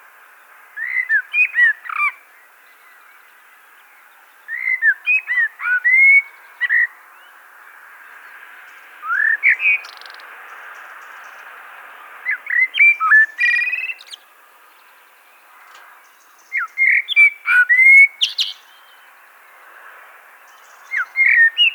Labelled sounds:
Common Blackbird (Turdus merula)